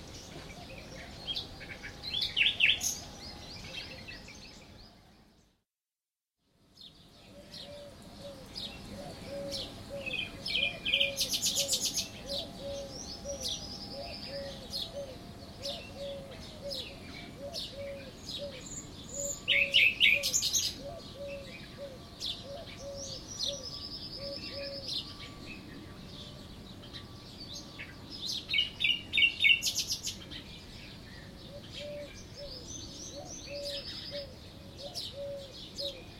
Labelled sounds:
Common Nightingale (Luscinia megarhynchos)
- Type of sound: song